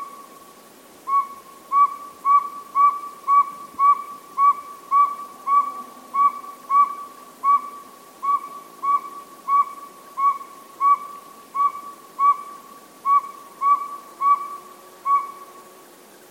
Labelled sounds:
Northern Saw-whet Owl (Aegolius acadicus)